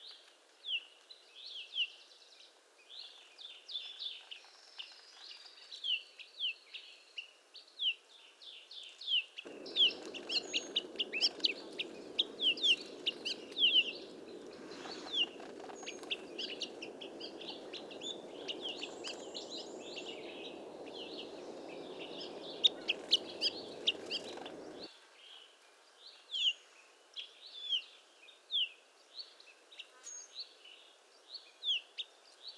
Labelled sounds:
Olive Warbler (Peucedramus taeniatus)
- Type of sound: call